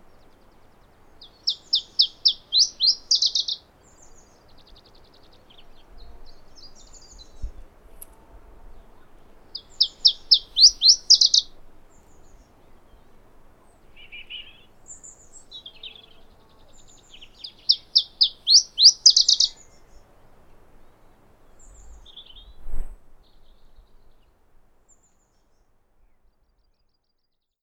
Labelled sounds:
Iberian Chiffchaff (Phylloscopus ibericus)
- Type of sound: song